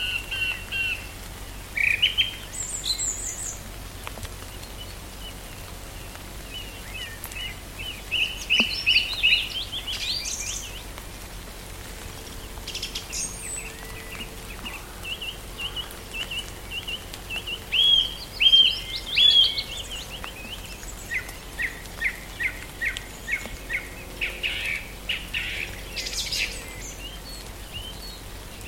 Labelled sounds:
Song Thrush (Turdus philomelos)
- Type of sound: song